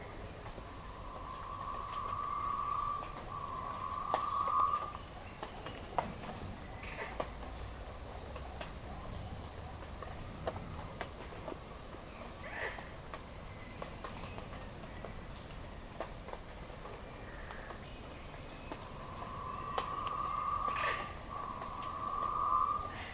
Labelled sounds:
Bismarck Pitta (Erythropitta novaehibernicae)
- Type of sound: call
- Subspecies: gazellae
- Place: Kulu River area, West New Britain Province, Papua New Guinea
- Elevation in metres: 20
- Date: 2018-07-13 08:30
- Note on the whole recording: Calling in a forest remnant on the edge of the oil palm